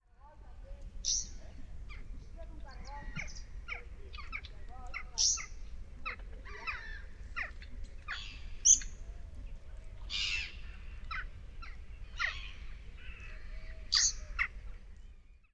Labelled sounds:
Bluethroat (Luscinia svecica)
- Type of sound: call
- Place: Estany d'Ivars-Vilasana, El Pla d'Urgell, Catalunya, Spain
- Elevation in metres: 240
- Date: 2020-01-04 10:30
- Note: Conflict between two males